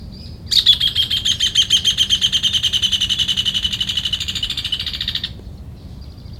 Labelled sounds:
Rufous Hornero (Furnarius rufus)
- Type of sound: song
- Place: Victoria, Entre Ríos, Argentina
- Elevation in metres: 10
- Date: 2018-10-15 08:00